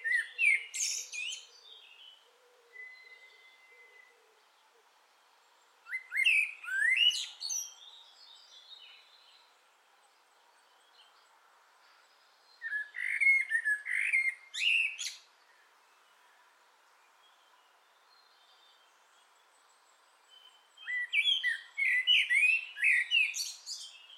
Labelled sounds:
Common Blackbird (Turdus merula)
- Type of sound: song